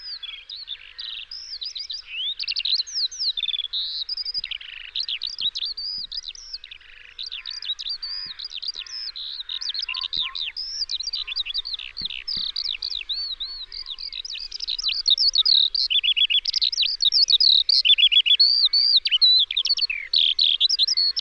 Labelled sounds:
Eurasian Skylark (Alauda arvensis)
- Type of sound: song